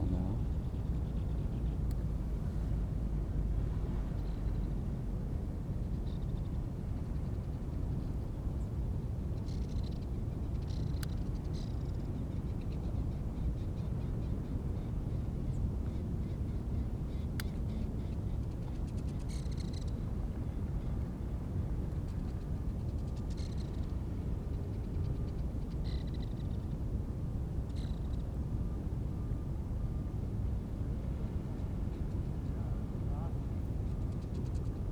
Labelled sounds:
Belted Kingfisher (Megaceryle alcyon)